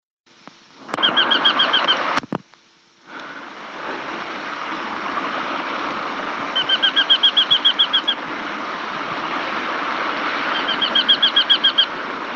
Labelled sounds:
Paramo Tapaculo (Scytalopus opacus)
- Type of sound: call
- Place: Loja: above Celén, Cordillera de Chilla, 3389 m, Ecuador
- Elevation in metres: 3389
- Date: 2017-06-08 11:15